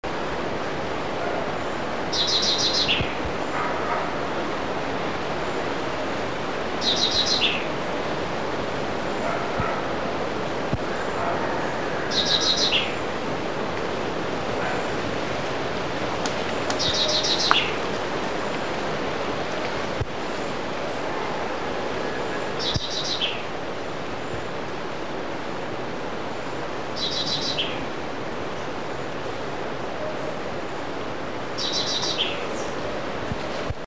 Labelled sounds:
San Andres Vireo (Vireo caribaeus)
- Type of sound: song
- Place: El Radar road, Isla San Andres, Colombia
- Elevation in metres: 5
- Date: 2004-01-24 00:00